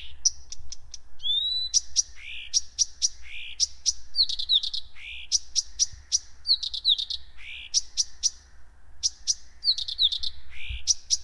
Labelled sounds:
Blyth's Reed Warbler (Acrocephalus dumetorum)